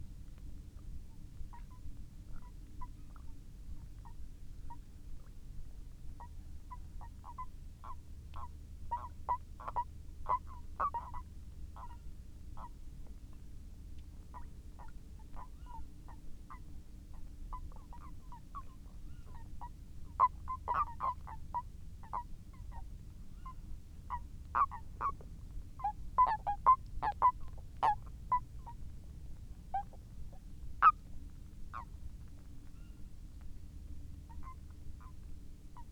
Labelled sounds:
Common Toad (Bufo bufo)
- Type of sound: advertisement call